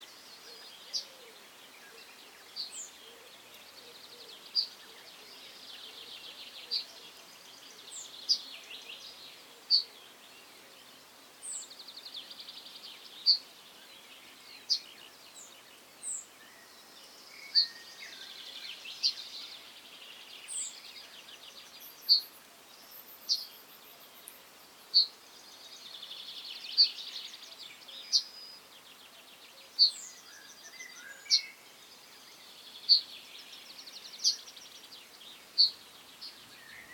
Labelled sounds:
Yellowhammer (Emberiza citrinella)
- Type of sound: alarm call, call
- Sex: female, male
- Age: adult
- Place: Nyköping Municipality, Södermanlands län, Sweden
- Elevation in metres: 20
- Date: 2022-06-10
- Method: in the hand
- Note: Llamadas de alarma de una pareja. Hábitat consistente en praderas con algo de arbolado y un arroyo con densa vegetación en las orillas